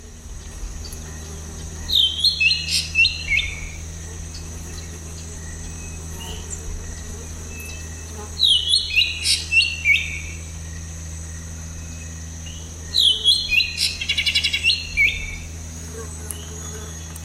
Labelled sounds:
Velvet-mantled Drongo (Dicrurus modestus)
- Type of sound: song
- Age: adult
- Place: Bakoumba, Lekoko, Haut-Ogooue, Gabon
- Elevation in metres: 550
- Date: 2021-04-05 08:30
- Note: The song is produced by a Velvet-mantled Drongo up into the canopy Close to a pond